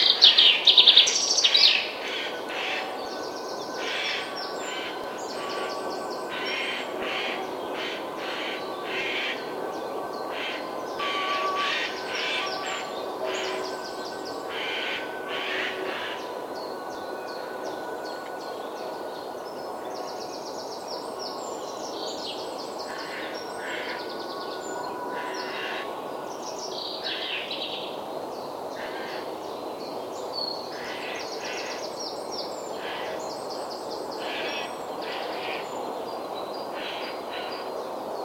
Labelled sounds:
Eurasian Jay (Garrulus glandarius)